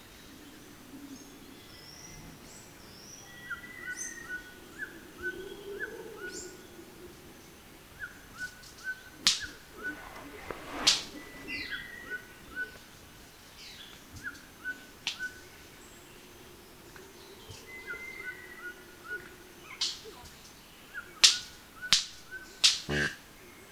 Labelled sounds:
White-bearded Manakin (Manacus manacus)
- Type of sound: call